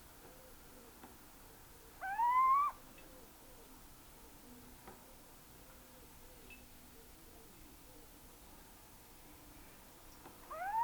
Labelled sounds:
Little Owl (Athene noctua)
- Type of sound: call